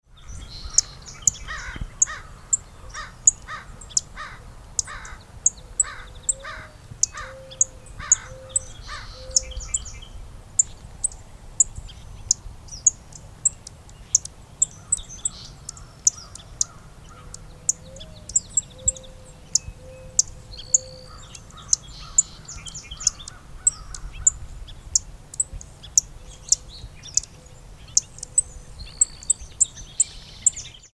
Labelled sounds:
Savannah Sparrow (Passerculus sandwichensis)
- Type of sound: call
- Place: The Shack, North of Port Hope, Ontario, Canada
- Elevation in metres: 210
- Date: 2011-07-18 20:52
- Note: 2 birds, agitated (possibly nest nearby?)